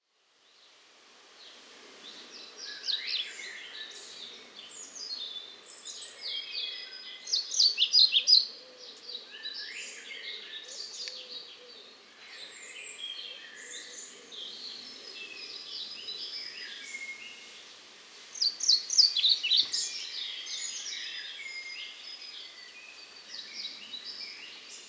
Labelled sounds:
European Pied Flycatcher (Ficedula hypoleuca)
- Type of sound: song
- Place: Hoenderloo, Apeldoorn, Gelderland, Netherlands
- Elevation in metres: 60
- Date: 2022-05-10 11:17